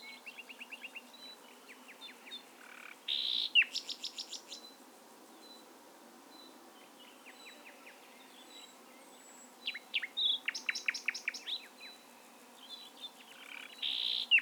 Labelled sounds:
Common Nightingale (Luscinia megarhynchos)
- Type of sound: song